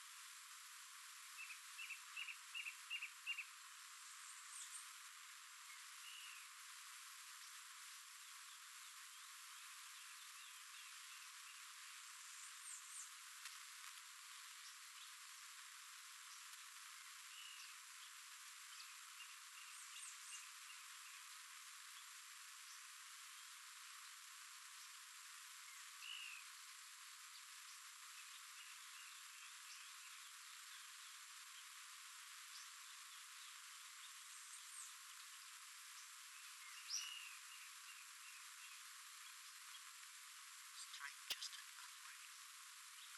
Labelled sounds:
Stripe-chested Antwren (Myrmotherula longicauda)
- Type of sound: song